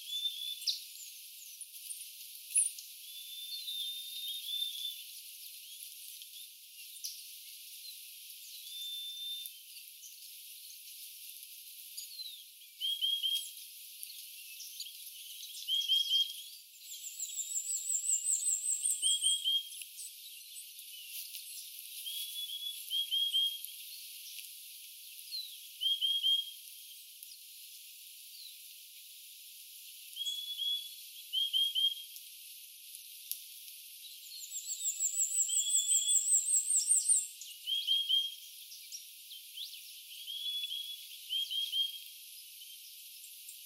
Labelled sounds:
Purple-throated Euphonia (Euphonia chlorotica)
- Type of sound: call